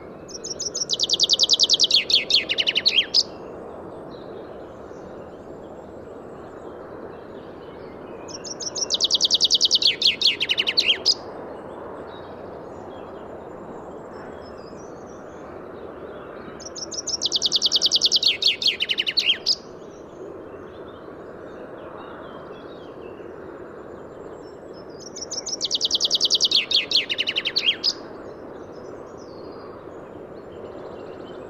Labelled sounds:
Common Chaffinch (Fringilla coelebs)
- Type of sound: song